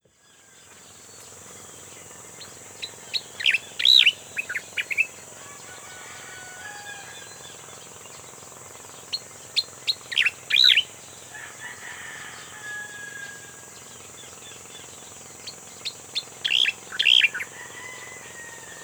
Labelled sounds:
Striated Grassbird (Megalurus palustris)
- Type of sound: song
- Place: Panan private resort, Philippines
- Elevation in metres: 10
- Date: 2023-03-31 06:00
- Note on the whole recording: An early morning walk around the place. Highpass filter 600/12 because of the generator noise. Bird was sitting on a telephone wire